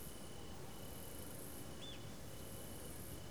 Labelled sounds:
Eurasian Oystercatcher (Haematopus ostralegus)
- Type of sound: call, flight call, nocturnal flight call
- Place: Arrondissement de la Rochelle (near Saint-Xandre), Charente-Maritime, Nouvelle-Aquitaine, France
- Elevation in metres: 20
- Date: 2023-08-18 04:11